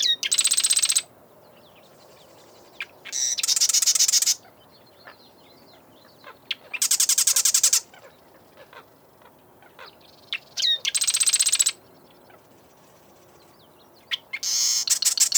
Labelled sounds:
Marsh Wren (Cistothorus palustris)
- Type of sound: song